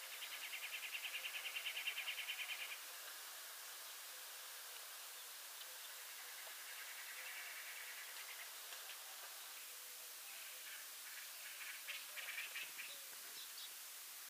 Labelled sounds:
Cactus Wren (Campylorhynchus brunneicapillus)
- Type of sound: song